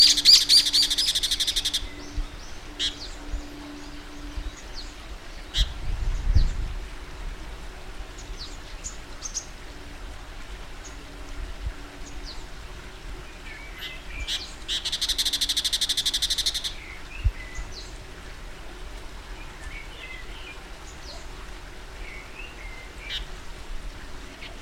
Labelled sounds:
Tiger Shrike (Lanius tigrinus)
- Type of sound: song
- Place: Sunchang, Jeollabuk-do, South Korea
- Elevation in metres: 230
- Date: 2020-05-19 7:08